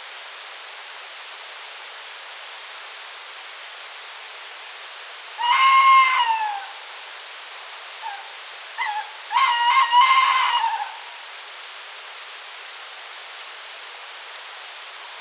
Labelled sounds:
Tawny Owl (Strix aluco)
- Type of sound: song